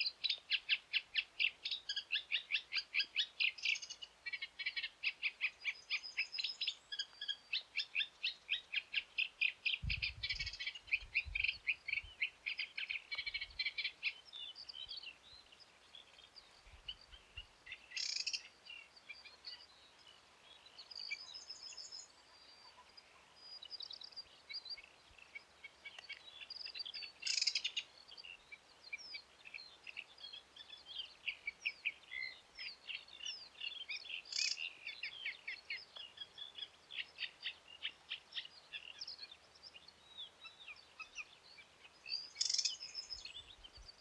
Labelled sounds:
Eurasian Reed Warbler (Acrocephalus scirpaceus)
- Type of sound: song